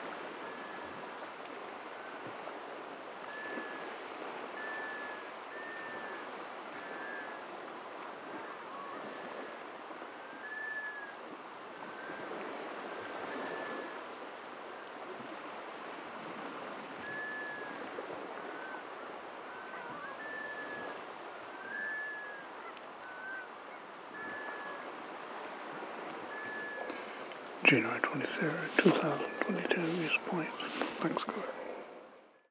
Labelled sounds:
Black Scoter (Melanitta americana)
- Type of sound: song